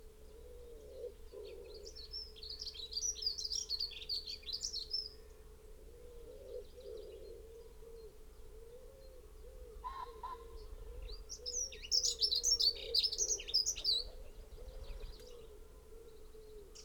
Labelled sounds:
Dunnock (Prunella modularis)
- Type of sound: song
- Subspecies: modularis
- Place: Ryedale District (near West Lutton), North Yorkshire, England, United Kingdom
- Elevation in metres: 100
- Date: 2019-04-14 05:37
- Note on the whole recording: Dunnock song ... not filtered ... lavalier mics clipped to bush ... background noise ... taken from extended recording